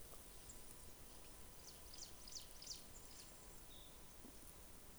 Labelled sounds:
Chinese Leaf Warbler (Phylloscopus yunnanensis)
- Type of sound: song
- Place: Hubei, China
- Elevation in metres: 2000
- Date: 2023-05-12 17:23